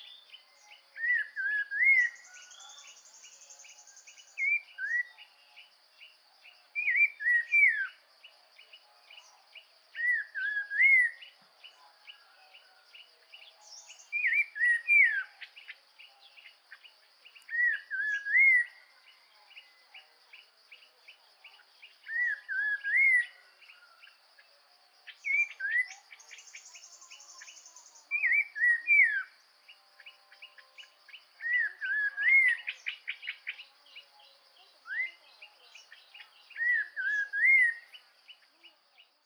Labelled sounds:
Abbott's Babbler (Malacocincla abbotti)
- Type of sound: song